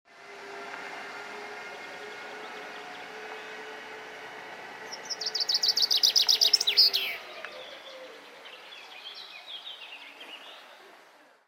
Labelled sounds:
Common Chaffinch (Fringilla coelebs)
- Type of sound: song
- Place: Santuario (near Spiazzi), Provincia di Verona, Veneto, Italy
- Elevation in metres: 800
- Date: 2021-05-02 16:00